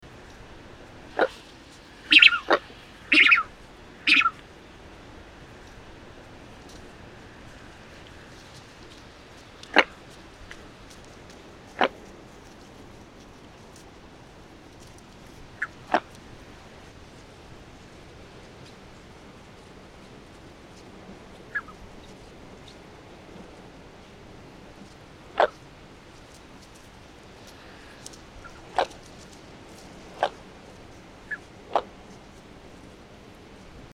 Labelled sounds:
Falkland Steamer Duck (Tachyeres brachypterus)
- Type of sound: call
- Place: Carcass Island, Falkland Islands, United Kingdom
- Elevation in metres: 10
- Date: 2015-02-07 16:00
- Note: natural vocalization; calls from a pair of birds sitting on a gravel beach. The male is giving the higher pitched calls, and the female the low pitched grunts